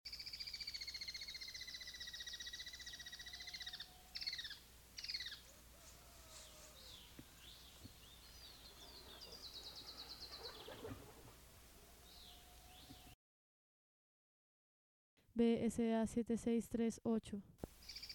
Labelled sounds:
Ash-colored Tapaculo (Myornis senilis)
- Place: La Cristalina, Colombia
- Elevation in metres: 3100
- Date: 2002-02-21